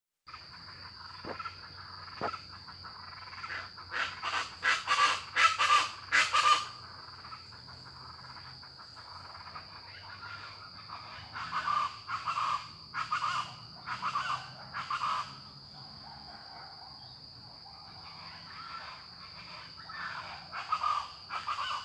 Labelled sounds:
Plain Chachalaca (Ortalis vetula)
- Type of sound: call, song
- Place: Parque Ecologico El Haya, Xalapa, Veracruz, Mexico
- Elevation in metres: 1400
- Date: 2019-03-28 04:30
- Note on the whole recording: At least 4 individuals moving in the trees. Recorded with Samsung A7, original in wav format, not modified